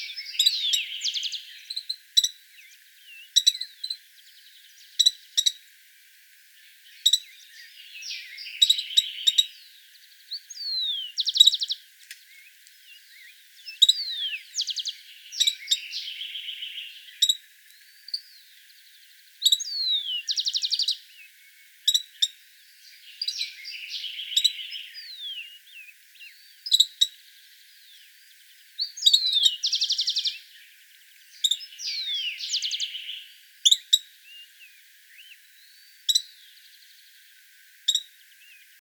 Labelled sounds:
Bogota Rail (Rallus semiplumbeus)
- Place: Parque La Florida, Bogota, Colombia
- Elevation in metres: 2600
- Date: 2008-07-14 10:00